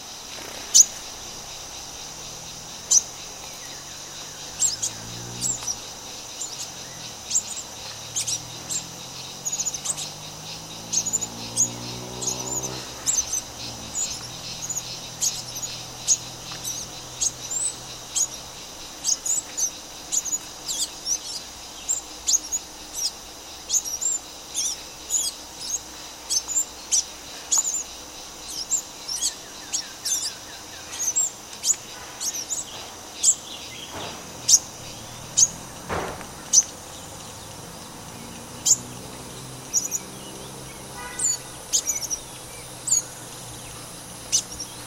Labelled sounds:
Black-throated Sunbird (Aethopyga saturata)
- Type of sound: song
- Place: Fraser's Hill, Pahang, Malaysia
- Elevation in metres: 1200
- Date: 2013-09-12 09:30